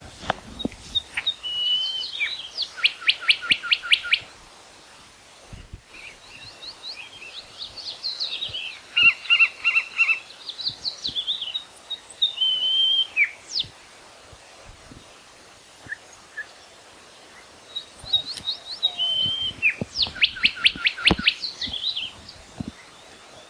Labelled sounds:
Banded Wren (Thryophilus pleurostictus)
- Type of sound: song
- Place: Playón Estero Real, Nicaragua
- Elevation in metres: 10
- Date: 2015-05-29 07:00